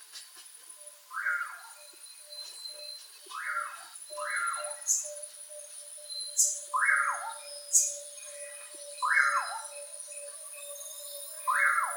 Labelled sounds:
Pauraque (Nyctidromus albicollis)
- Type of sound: song